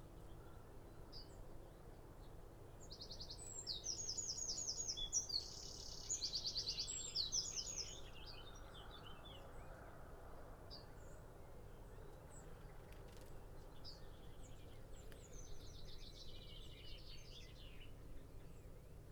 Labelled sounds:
Lesser Whitethroat (Curruca curruca)